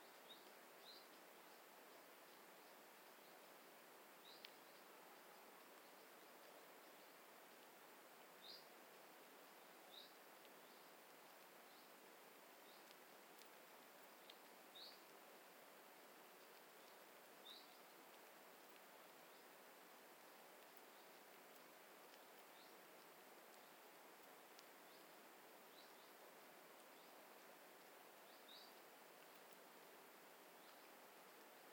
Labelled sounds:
Common Chiffchaff (Phylloscopus collybita)
- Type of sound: call